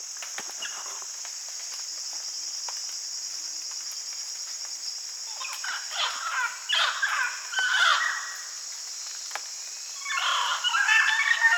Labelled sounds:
Southern Mealy Amazon (Amazona farinosa)
- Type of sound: call
- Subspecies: farinosa
- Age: adult
- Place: Pañacocha (near El Retiro), Shushufindi, Sucumbíos, Ecuador
- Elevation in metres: 220
- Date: 2023-06-29 05:45
- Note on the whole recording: Calls from four individuals perched at tree tops in dense woods at sunset